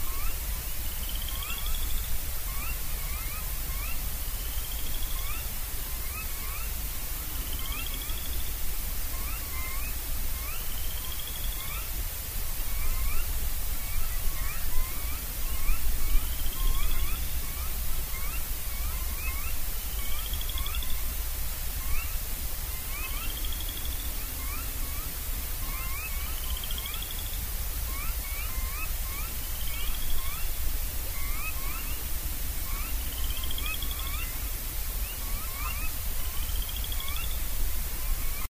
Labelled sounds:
Sora (Porzana carolina)